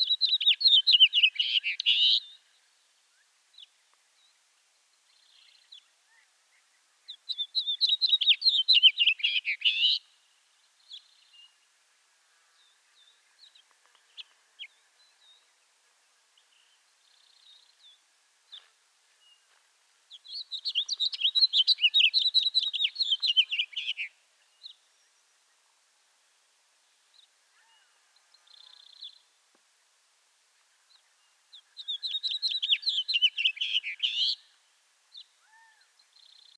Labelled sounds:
House Finch (Haemorhous mexicanus)
- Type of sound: song